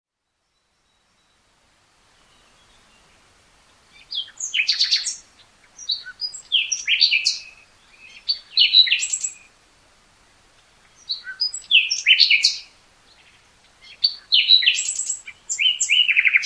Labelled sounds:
Common Nightingale (Luscinia megarhynchos)
- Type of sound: song
- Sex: male
- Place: Lippitte, Strelcha, Pazardzhik Province, Bulgaria
- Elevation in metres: 480
- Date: 2015-05-25 19:58